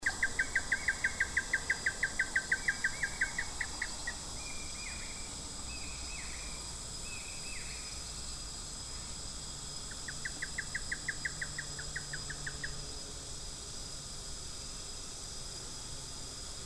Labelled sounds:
Bornean Barbet (Psilopogon eximius)
- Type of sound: song
- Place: Rafflesia Information Centre, Crocker Range, Sabah, Borneo, Malaysia
- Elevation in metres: 1400
- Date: 2009-03-18 10:50
- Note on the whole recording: Bird perched in top of tree in big clearing next to road, about 750 meter past the Rafflesia Information Centre. Rapid in-/deflation of throat pouch clearly visible. Bill closed while singing